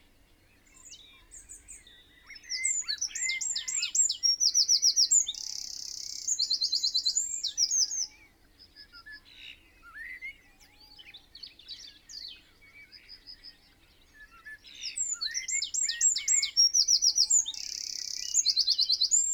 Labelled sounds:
Eurasian Wren (Troglodytes troglodytes)
- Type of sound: song